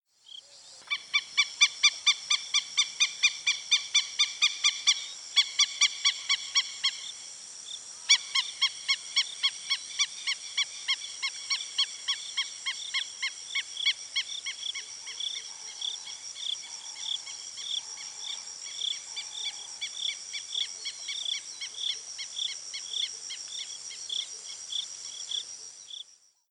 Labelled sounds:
African Wattled Lapwing (Vanellus senegallus)
- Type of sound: flight call
- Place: Nambwa Campsite / Island, Zambezi Region, Namibia
- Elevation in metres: 950
- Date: 1999-12-10 10:30
- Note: A single bird calling in flight over wetland / swamp and open water habitats. Original recording analogue; converted to digital. Recording modified slightly, using high pass and low pass filtering, as well as slight amplification